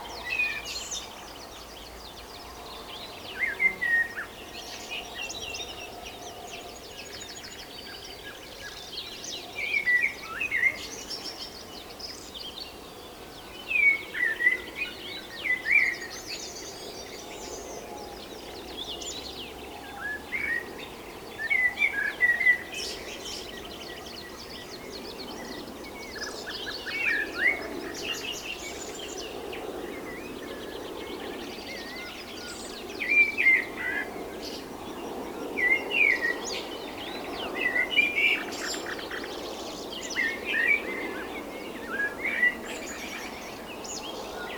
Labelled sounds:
Common Blackbird (Turdus merula)
- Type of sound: song